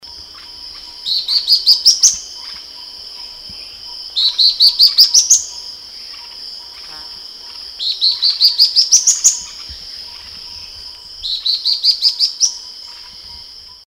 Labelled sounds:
Green Longtail (Urolais epichlorus)
- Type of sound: song
- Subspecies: cinderella
- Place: Mount Cameroon, Cameroon
- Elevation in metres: 1400
- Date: 2012-03-27
- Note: a pair moving the underside of the canopy with a small bird party